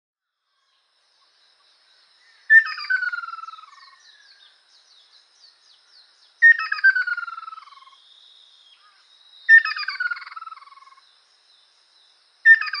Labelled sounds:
Ruddy Kingfisher (Halcyon coromanda)
- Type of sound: song
- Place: Banna Park, Ishigaki-jima, Japan
- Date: 2015-05-27 5:30